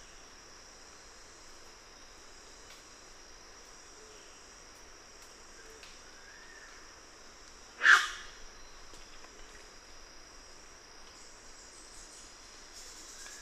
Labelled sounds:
Trumpet Manucode (Phonygammus keraudrenii)
- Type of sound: call